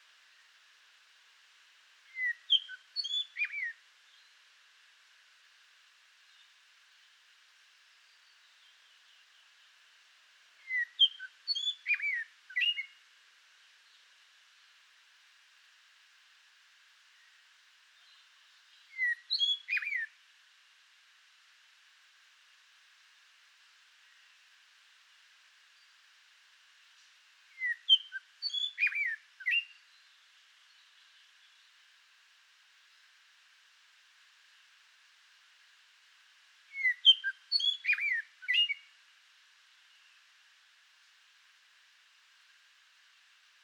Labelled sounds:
Blue Mockingbird (Melanotis caerulescens)
- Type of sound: song